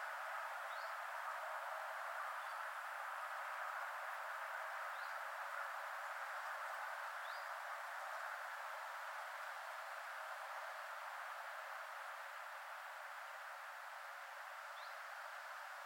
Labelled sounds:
Common Chiffchaff (Phylloscopus collybita)
- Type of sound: call